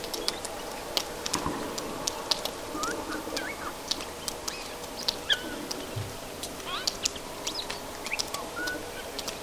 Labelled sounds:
Siberian Jay (Perisoreus infaustus)
- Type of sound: imitation, subsong
- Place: Nipfjället, Dalarna, Sweden
- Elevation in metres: 900
- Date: 2016-03-13 12:00
- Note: Mimicking Black woodpecker (Dryocopus martius), Brambling? (Fringilla montifringilla)